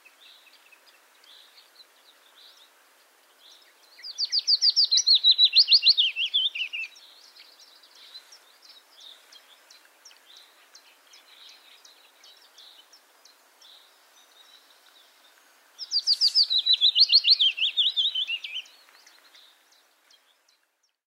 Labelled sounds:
Willow Warbler (Phylloscopus trochilus)
- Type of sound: song